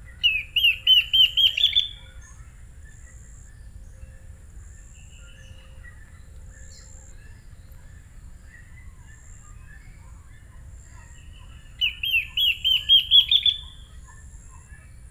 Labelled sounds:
Dusky Antbird (Cercomacroides tyrannina)
- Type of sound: song